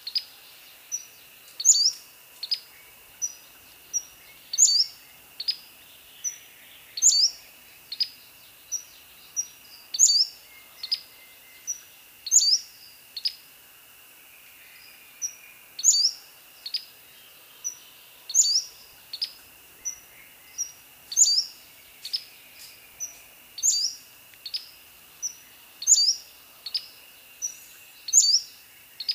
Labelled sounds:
Pacific-slope Flycatcher (Empidonax difficilis)
- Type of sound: dawn song